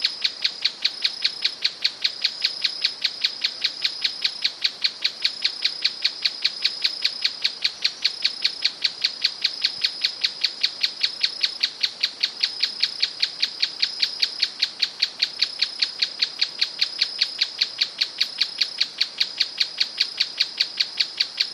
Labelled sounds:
Mouse-colored Tapaculo (Scytalopus speluncae)
- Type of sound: song